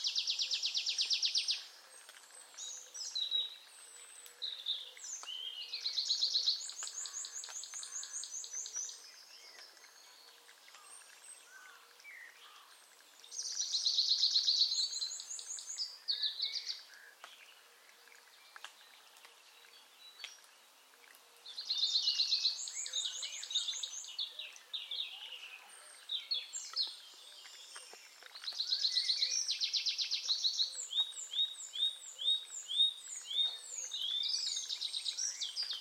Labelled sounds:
Tree Pipit (Anthus trivialis)
- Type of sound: song